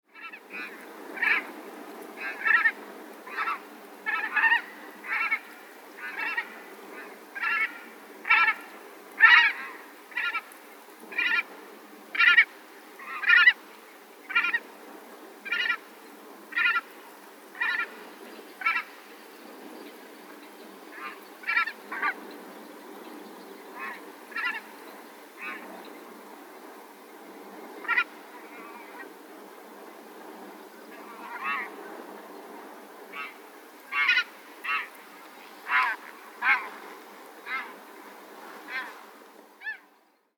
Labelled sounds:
Emperor Goose (Anser canagicus)
- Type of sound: flight call
- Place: Laguna Kayngypilgyn, Beringovsky, Chukotka Autonomous Okrug, Russian Federation
- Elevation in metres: 0
- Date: 2019-06-23 17:00
- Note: Contact calls from small flock flying along the estuary coast. Strong wind